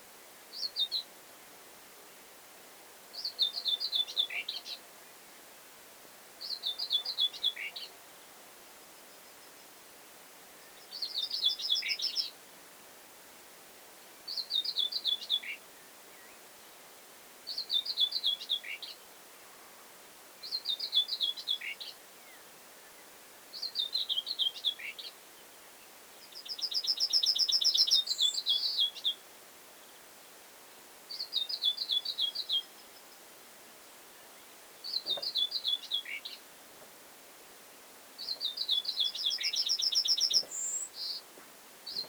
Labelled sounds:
Common Whitethroat (Curruca communis)
- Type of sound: song